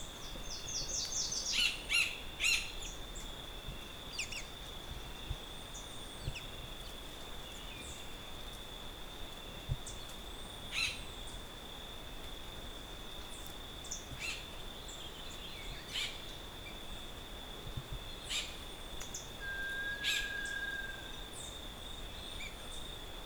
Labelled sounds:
Southern Mountain Cacique (Cacicus chrysonotus)
- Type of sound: song
- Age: adult
- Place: Cali, Valle del Cauca, Colombia
- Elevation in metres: 2200
- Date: 2019-01-04 08:30